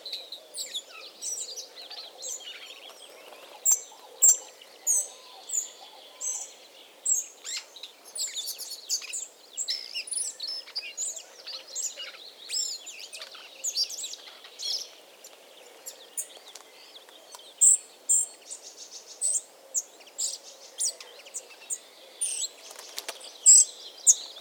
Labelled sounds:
Spotted Flycatcher (Muscicapa striata)
- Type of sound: song